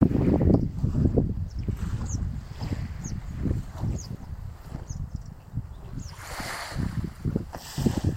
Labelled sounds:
Eastern Yellow Wagtail (Motacilla tschutschensis)
- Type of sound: call, flight call
- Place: Ystad Saltsjöbaden (near Ystad), Ystad Municipality, Skåne län, Sweden
- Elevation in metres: 1
- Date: 2019-11-07 08:00
- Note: Recording not modified. Subspecies presumed